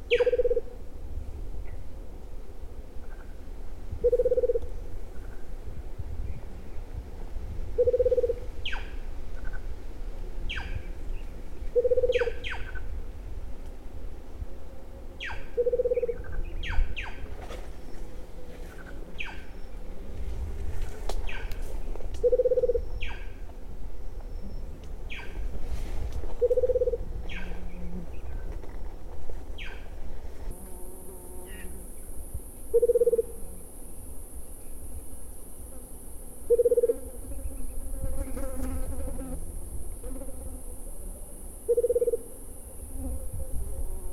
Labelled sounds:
Rufous-capped Motmot (Baryphthengus ruficapillus)
- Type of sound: song